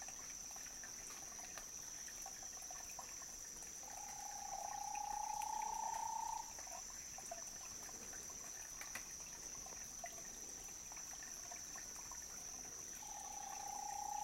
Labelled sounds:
Bahia Tapaculo (Eleoscytalopus psychopompus)
- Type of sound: song